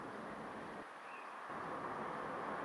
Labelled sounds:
Eurasian Teal (Anas crecca)
- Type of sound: nocturnal flight call
- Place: Reims, Marne, Grand Est, France
- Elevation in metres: 100
- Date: 2020-04-01 22:00